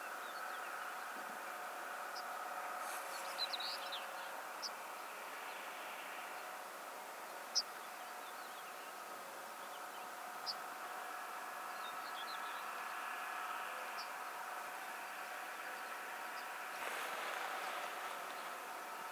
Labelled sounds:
Yellowhammer (Emberiza citrinella)
- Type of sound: flight call
- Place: Zwevegem, West-Vlaanderen, Vlaams Gewest, Belgium
- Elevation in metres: 60
- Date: 2014-04-21 07:00
- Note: Heard during migration count, bird flying NE along with other migrating passerines such as tree pipits, grass pipits, yellow wagtail, etc. Migration post located between small forests on agricultural land. Originally thought of corn bunting but